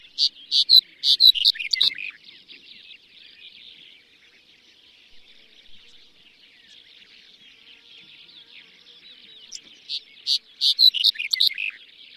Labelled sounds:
Red-headed Bunting (Emberiza bruniceps)
- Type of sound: song
- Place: Ile District, Almaty Province, Kazakhstan
- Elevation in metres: 600
- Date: 2005-06-08 11:00